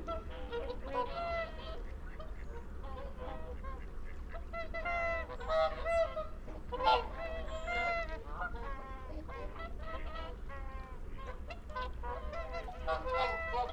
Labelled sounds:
Whooper Swan (Cygnus cygnus)